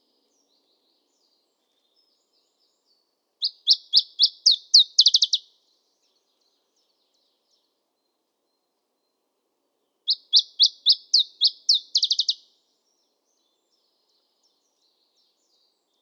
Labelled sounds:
Iberian Chiffchaff (Phylloscopus ibericus)
- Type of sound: song